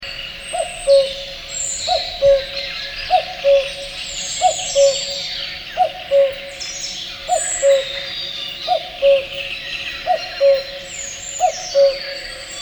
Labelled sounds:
Common Cuckoo (Cuculus canorus)
- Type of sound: call
- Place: A small lake near Glauschnitz (Laußnitz), Königsbrücker Heide, north of Dresden, Sachsen, Germany
- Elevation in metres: 160
- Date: 2017-05-27 04:30